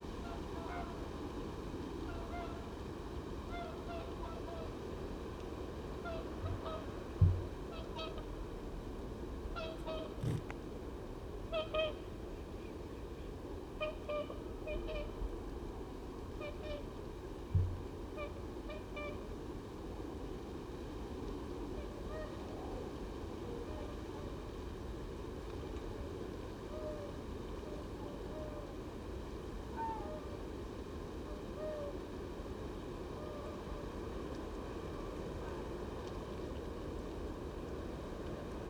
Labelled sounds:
Whooper Swan (Cygnus cygnus)
- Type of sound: flight call, nocturnal flight call
- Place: Knockabbey, Louth, County Louth, Ireland
- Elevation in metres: 40
- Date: 2023-01-17 23:30